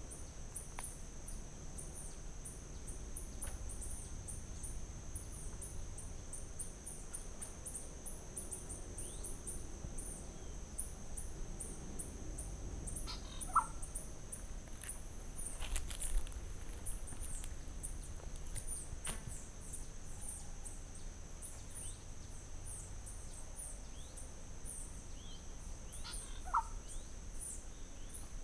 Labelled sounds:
Black-bellied Wren (Pheugopedius fasciatoventris)
- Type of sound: song